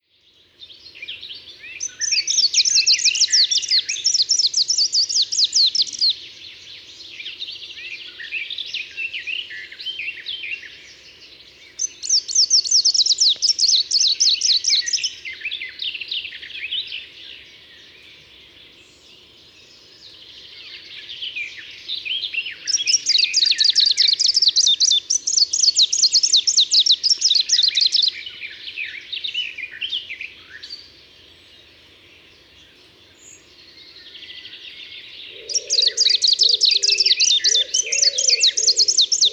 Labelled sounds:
Greenish Warbler (Phylloscopus trochiloides)
- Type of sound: song
- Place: Puurmani Parish, Jõgeva County, Estonia
- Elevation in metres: 40
- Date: 2012-06-09 05:00